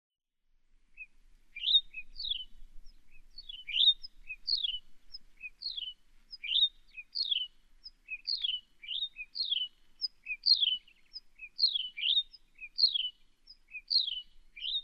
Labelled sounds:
Chirruping Wedgebill (Psophodes cristatus)
- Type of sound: song
- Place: Farina, South Australia, Australia
- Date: 2023-10-24 14:00